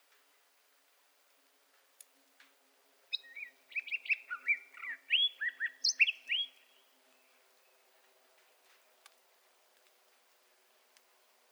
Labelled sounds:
Curve-billed Thrasher (Toxostoma curvirostre)